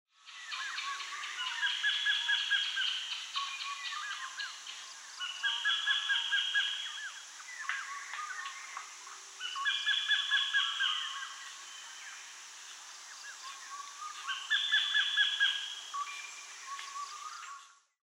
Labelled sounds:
Collared Kingfisher (Todiramphus chloris)
- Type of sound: call
- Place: Kalatang, South Andaman County, Andaman and Nicobar Islands, India
- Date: 2017-04-24 6:00